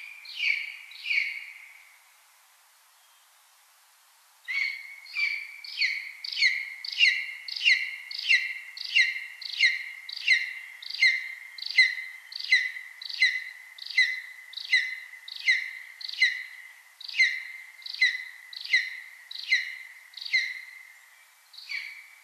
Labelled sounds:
Lesser Spotted Eagle (Clanga pomarina)
- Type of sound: call